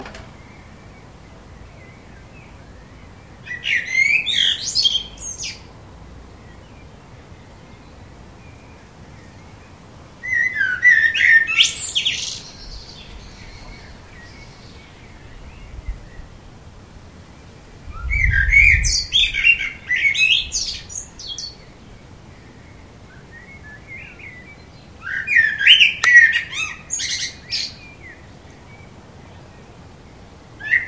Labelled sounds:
Common Blackbird (Turdus merula)
- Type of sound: song
- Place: Heidenheim (near Sontheim), Stuttgart, Baden-Wurttemberg, Germany
- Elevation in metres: 440
- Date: 2010-05-30 16:30
- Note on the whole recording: Garden